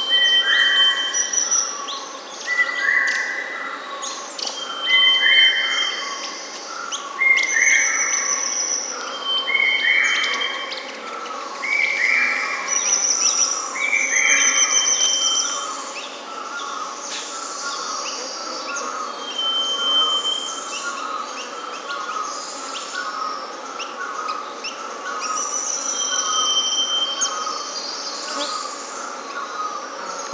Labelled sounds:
Green Cochoa (Cochoa viridis)
- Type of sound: song